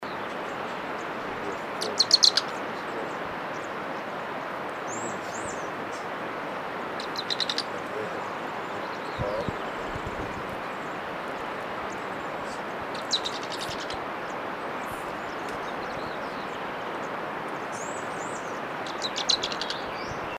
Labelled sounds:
Marcapata Spinetail (Cranioleuca marcapatae)
- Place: Abra Malaga, Peru
- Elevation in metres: 3682
- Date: 2008-07-26 13:00
- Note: call after playback